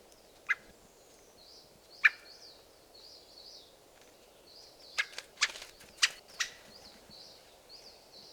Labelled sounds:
Black-throated Thrush (Turdus atrogularis)
- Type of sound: call
- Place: Shemonaikha District, East Kazakhstan Region, Kazakhstan
- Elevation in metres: 360
- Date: 2014-05-31 09:00